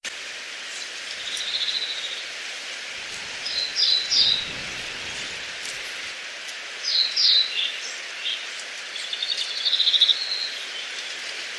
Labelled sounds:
Lesser Whitethroat (Curruca curruca)
- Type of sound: song
- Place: Frihetsli, Norway
- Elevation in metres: 160
- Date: 2013-05-26 09:00